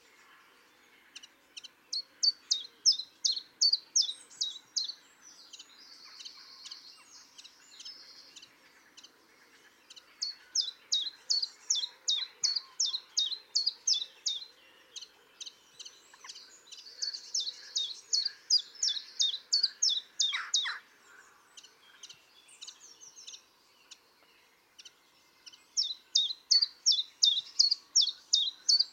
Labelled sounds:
Common Chiffchaff (Phylloscopus collybita)
- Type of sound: song